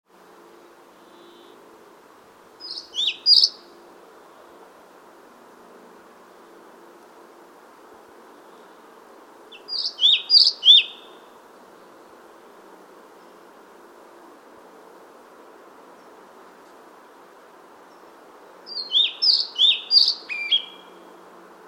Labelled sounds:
European Pied Flycatcher (Ficedula hypoleuca)
- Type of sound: song
- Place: Kiruna, Lappland, Sweden
- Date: 2010-06-24 10:38
- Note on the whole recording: divergent song